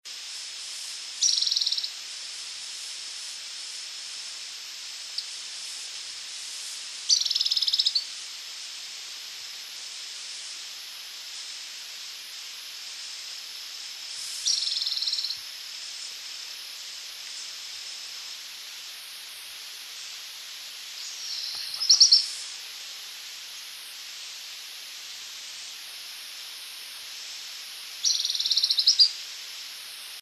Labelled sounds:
Southern Bristle Tyrant (Pogonotriccus eximius)
- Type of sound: song
- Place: Cimento Rio Branco, Rio Branco do Sul, Paraná, Brazil
- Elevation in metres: 1020
- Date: 1995-02-19 12:15
- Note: DCB 064-15A